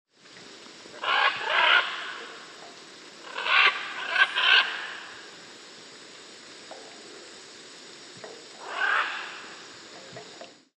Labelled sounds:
Scarlet Macaw (Ara macao)
- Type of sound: call, call flight
- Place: Mozeskreek area, W Suriname, Suriname
- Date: 2014-03-10 17:00